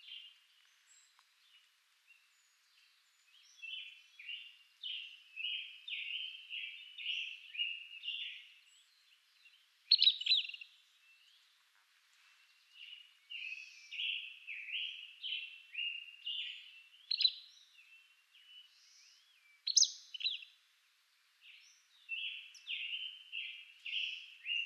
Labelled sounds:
Buff-breasted Flycatcher (Empidonax fulvifrons)
- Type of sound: song phrases